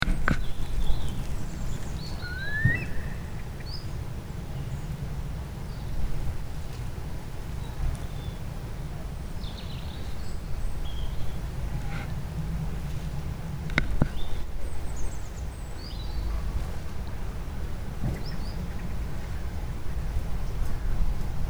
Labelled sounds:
Common Chiffchaff (Phylloscopus collybita)
- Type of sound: call
- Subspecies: tristis
- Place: North Lincolnshire, England, United Kingdom
- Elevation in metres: 0
- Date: 2019-01-05 10:30
- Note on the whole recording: Unmodified in brambles and low vegetation by sewage works bird alone not in tit flocks or with Common Chiffchaff